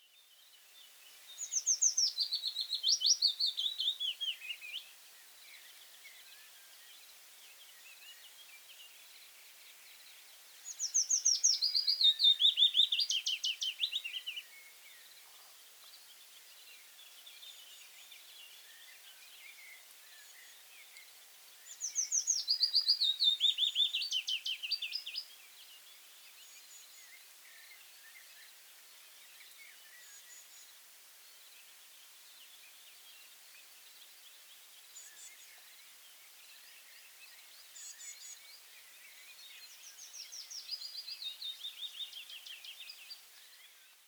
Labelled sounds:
Willow Warbler (Phylloscopus trochilus)
- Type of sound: song
- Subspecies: trochilus
- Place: Montagnieu, Ain, France
- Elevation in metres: 380
- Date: 2014-05-25 07:15